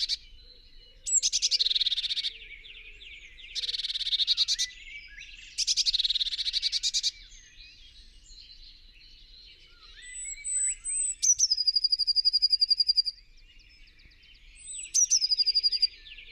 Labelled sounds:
Eurasian Blue Tit (Cyanistes caeruleus)